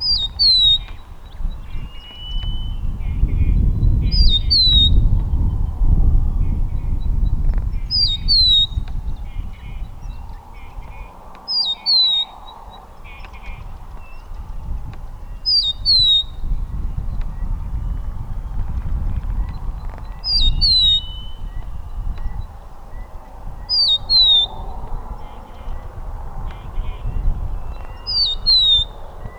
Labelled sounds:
Rufous-naped Lark (Mirafra africana)
- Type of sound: call